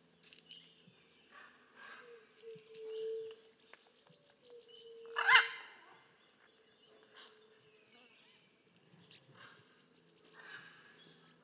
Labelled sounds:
Military Macaw (Ara militaris)
- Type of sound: call